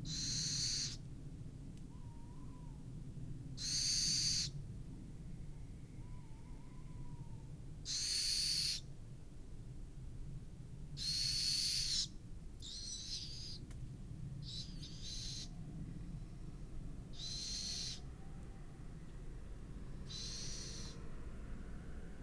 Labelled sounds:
Little Owl (Athene noctua)
- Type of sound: call